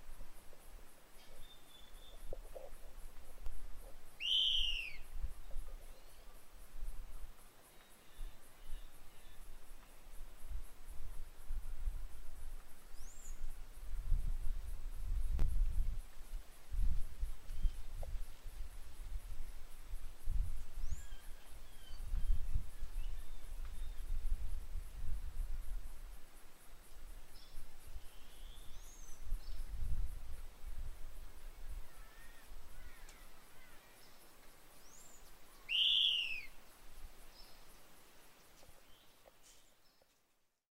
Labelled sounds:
Yellow-bellied Elaenia (Elaenia flavogaster)
- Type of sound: call